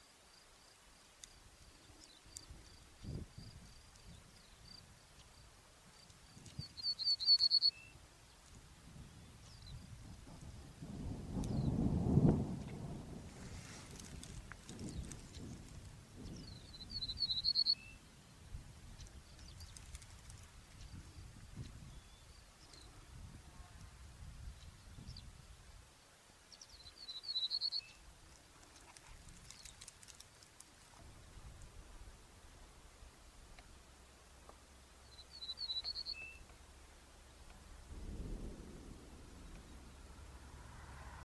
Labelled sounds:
Ortolan Bunting (Emberiza hortulana)
- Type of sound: song